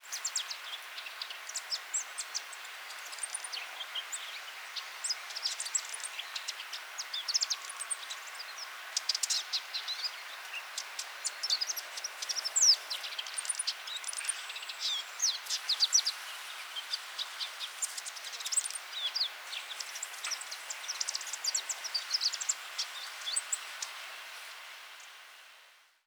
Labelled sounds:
African Citril (Crithagra citrinelloides)
- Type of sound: subsong
- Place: Kigali, Gasabo, Kigali City, Rwanda
- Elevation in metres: 1500
- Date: 2023-07-23 10:00
- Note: Most likely this species as there was a small party of these finches when i recorded this call - but i welcome input from others familiar with the E Africa avifauna